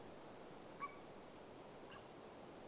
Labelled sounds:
Golden Eagle (Aquila chrysaetos)
- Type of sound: "small talk" calls of unknown function
- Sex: female
- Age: adult
- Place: Umeå, Umeå Municipality, Västerbottens län, Sweden
- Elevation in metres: 10
- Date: 2023-04-20 18:30
- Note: Two, a bit different, unmodified, calls of several types of “small talk” calls of unknown function recorded close to the nest, call likely made by the incubating female (for argument see for example XC842186; updated); presumably this type of calls can only be heard at short distance. Territory code: Ume02AC; coordinates given are not for that site but for the center of Umeå municipality. The recording was made within <100 m from the nest; recorder being deployed in October 2022 with delayed start date until 15 February 2023. Habitat: small hill with coniferous forest of pine (Pinus sylvestris) and spruce (Picea abies), altidude: approx. 290 m asl